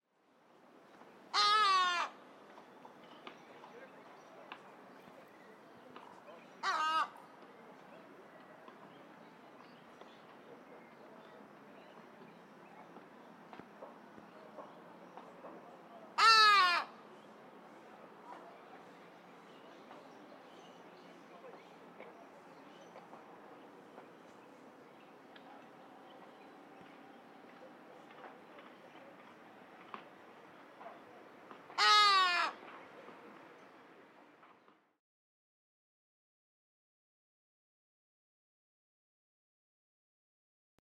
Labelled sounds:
Hadada Ibis (Bostrychia hagedash)
- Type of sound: call
- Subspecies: brevirostris
- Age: adult
- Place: Nyarutarama Lake, Kigali City, Rwanda
- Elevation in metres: 1400
- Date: 2023-07-23 09:00